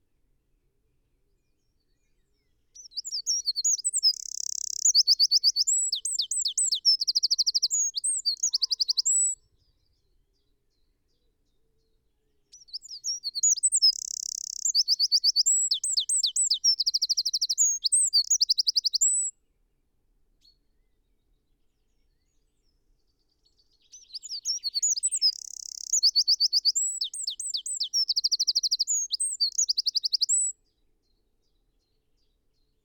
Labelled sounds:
Eurasian Wren (Troglodytes troglodytes)
- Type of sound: song
- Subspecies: troglodytes
- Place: Ryedale District, (near West Lutton), North Yorkshire, England, United Kingdom
- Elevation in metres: 100
- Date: 2019-04-14 05:54